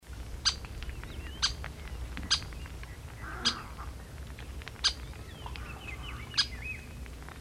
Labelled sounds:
Streaked Flycatcher (Myiodynastes maculatus)
- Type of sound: call
- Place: Maraú, BA. Campinho, Brazil
- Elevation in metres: 10
- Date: 2001-01-22 08:30
- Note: Mud flats with mangroves beside road to Campinho - natural calls of single bird, low down in tree beside road